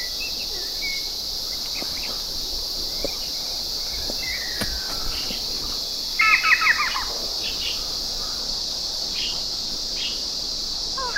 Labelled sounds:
Giant Coua (Coua gigas)
- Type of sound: song